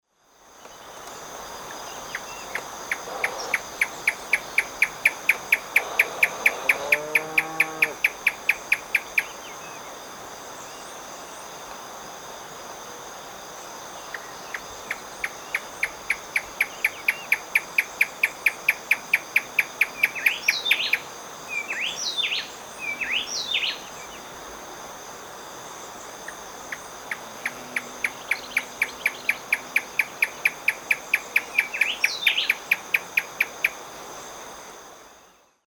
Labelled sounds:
Maranon Crescentchest (Melanopareia maranonica)
- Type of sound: song
- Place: Zamora-Chinchipe: El Chorro area, SE of Zumba, Ecuador
- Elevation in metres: 1000